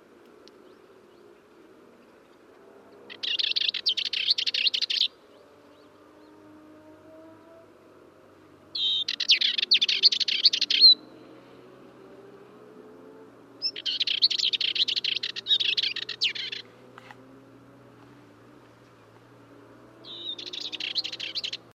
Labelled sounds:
Dartford Warbler (Curruca undata)
- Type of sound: song